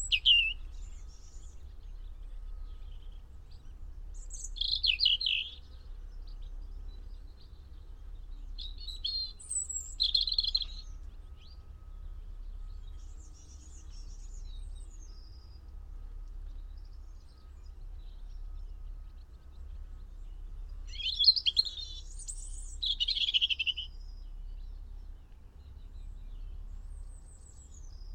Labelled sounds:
European Robin (Erithacus rubecula)
- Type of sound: song